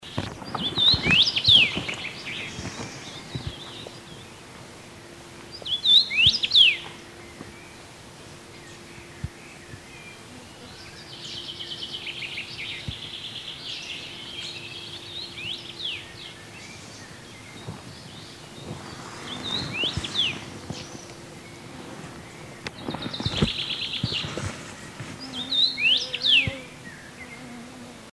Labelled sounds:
Common Rosefinch (Carpodacus erythrinus)
- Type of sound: song
- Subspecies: erythrinus
- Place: Hallands Väderö, Sweden
- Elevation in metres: 5
- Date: 2010-05-26 19:30